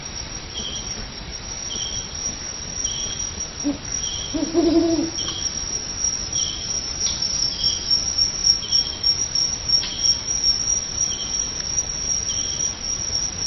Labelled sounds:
Brown Wood Owl (Strix leptogrammica)
- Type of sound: song
- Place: Karkala, Udupi, Karnataka, India
- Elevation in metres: 150
- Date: 2014-03-07 21:43
- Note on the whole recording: Male(?) singing, but no response from any other bird nearby. Within reserve forest